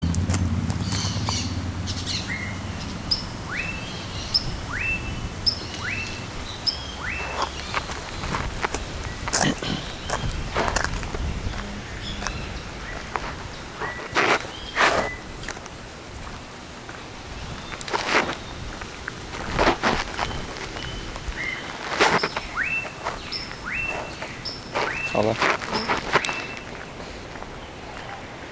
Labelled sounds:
Melodious Blackbird (Dives dives)
- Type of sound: song
- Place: Sámara, Provincia de Guanacaste, Costa Rica
- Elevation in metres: 10
- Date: 2017-01-17 09:00